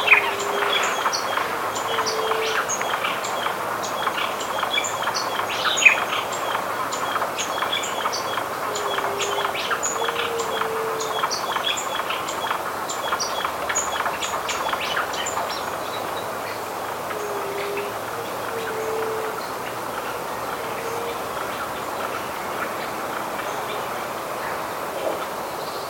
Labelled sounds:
Curve-winged Sabrewing (Pampa curvipennis)
- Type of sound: song